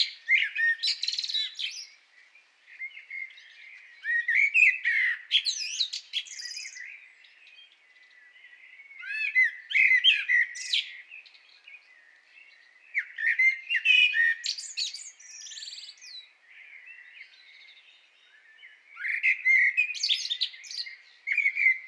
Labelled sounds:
Common Blackbird (Turdus merula)
- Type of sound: song